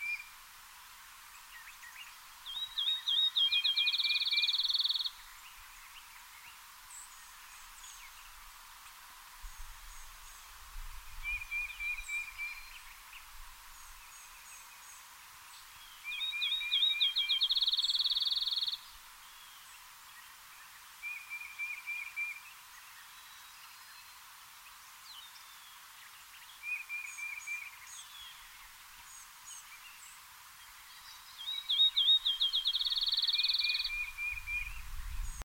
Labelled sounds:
Field Sparrow (Spizella pusilla)
- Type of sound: song